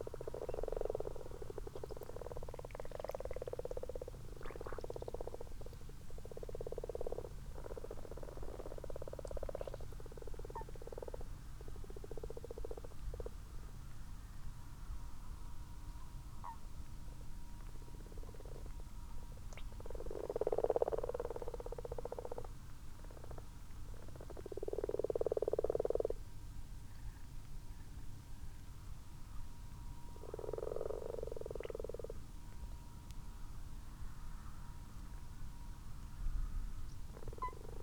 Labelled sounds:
Common Frog (Rana temporaria)
- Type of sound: advertisement call